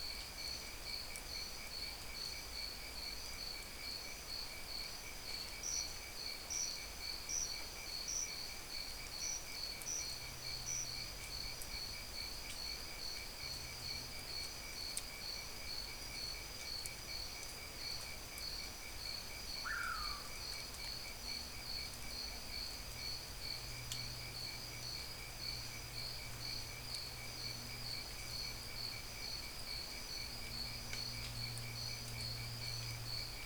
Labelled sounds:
Ocellated Poorwill (Nyctiphrynus ocellatus)
- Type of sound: song